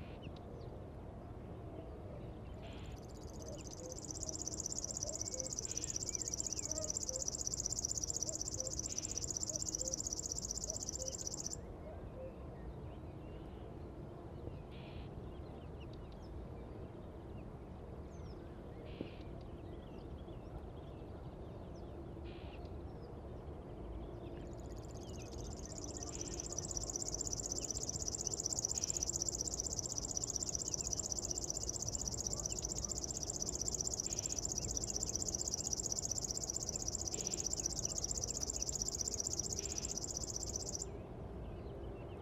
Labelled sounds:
River Warbler (Locustella fluviatilis)
- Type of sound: song